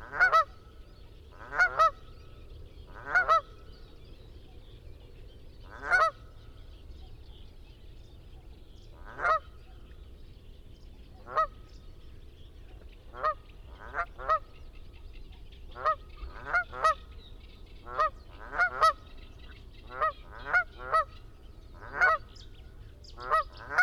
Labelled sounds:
Cetti's Warbler (Cettia cetti)
- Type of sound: song